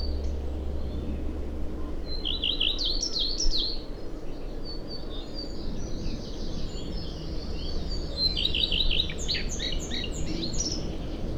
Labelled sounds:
Common Redstart (Phoenicurus phoenicurus)
- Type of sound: song